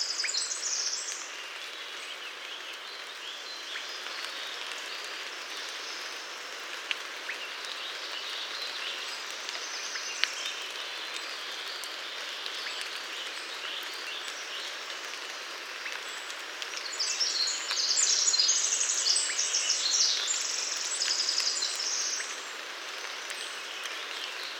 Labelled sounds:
Swainson's Thrush (Catharus ustulatus)
- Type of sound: call